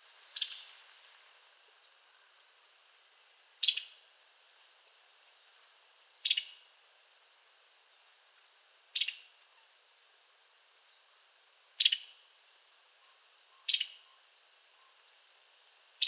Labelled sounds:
Summer Tanager (Piranga rubra)
- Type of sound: call